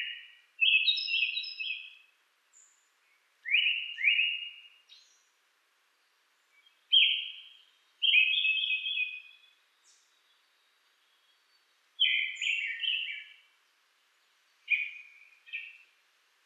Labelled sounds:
Black Thrush (Turdus infuscatus)
- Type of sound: song